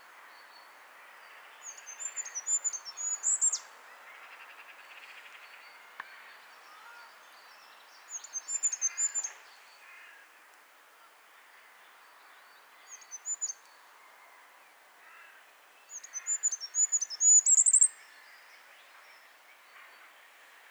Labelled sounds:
Goldcrest (Regulus regulus)
- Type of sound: song
- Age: adult
- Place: Forest NW Eckenhagen, Germany
- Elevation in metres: 340
- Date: 2023-02-22 10:54